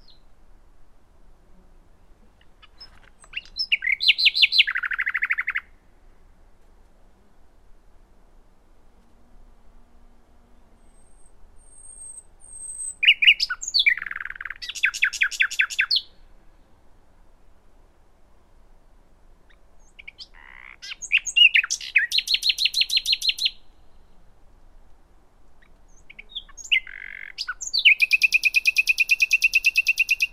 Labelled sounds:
Common Nightingale (Luscinia megarhynchos)
- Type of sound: song